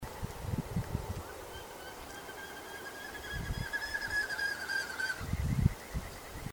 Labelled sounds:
Magellanic Snipe (Gallinago magellanica)
- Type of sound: flight song
- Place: Ruta Curauma-Melosilla, Chile
- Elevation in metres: 359
- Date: 2012-06-24 20:40